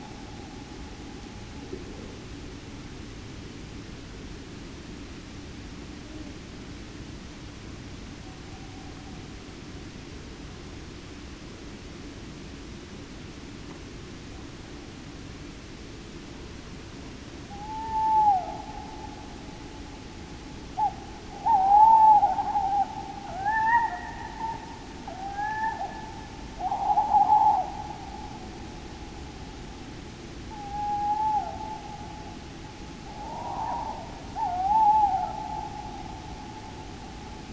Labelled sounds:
Tawny Owl (Strix aluco)
- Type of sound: song